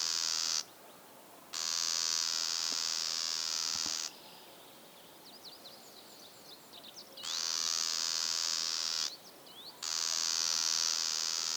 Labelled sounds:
Chinese Bush Warbler (Locustella tacsanowskia)
- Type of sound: song